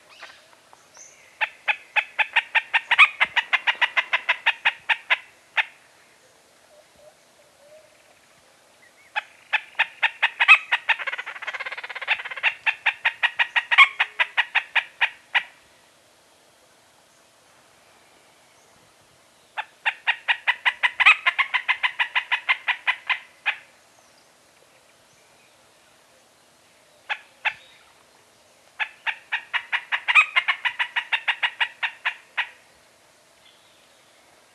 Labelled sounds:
Henna-capped Foliage-gleaner (Clibanornis rectirostris)